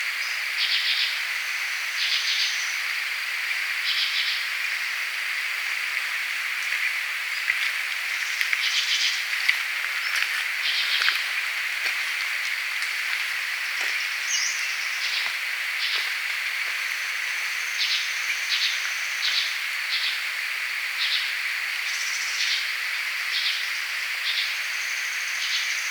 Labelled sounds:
Sultan Tit (Melanochlora sultanea)
- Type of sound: call
- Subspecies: flavocristata
- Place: Jianfengling, Hainan, China
- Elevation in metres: 1000
- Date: 2018-12-07 08:00
- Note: calls of a bird calling within a large mixed-species flock